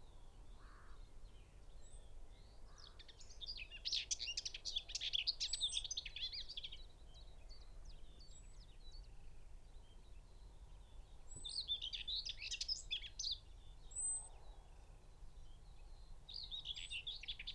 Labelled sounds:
Common Whitethroat (Curruca communis)
- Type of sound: song